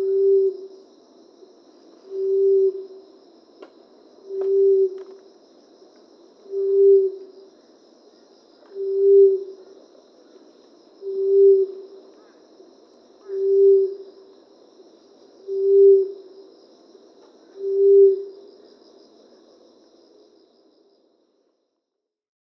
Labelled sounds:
Common Emerald Dove (Chalcophaps indica)